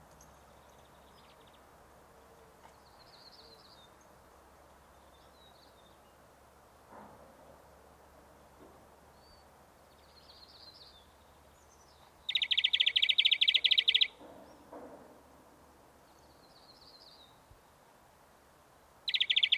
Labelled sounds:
Juniper Titmouse (Baeolophus ridgwayi)
- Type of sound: song